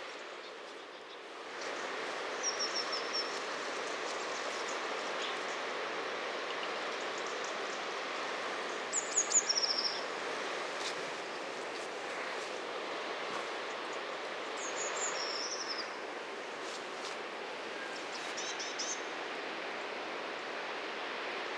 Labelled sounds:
Eurasian Blue Tit (Cyanistes caeruleus)